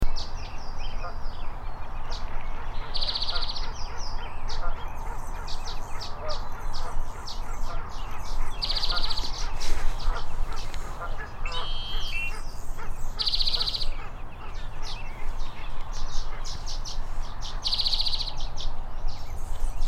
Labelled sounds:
Ring-necked Duck (Aythya collaris)
- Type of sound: call
- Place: Swan Lake, Victoria, Vancouver Island, BC, Canada
- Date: 2013-03-24 08:51
- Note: 2 males, 1 female Recorded on a Marantz PMD661 recorder using a Sennheiser ME66 microphone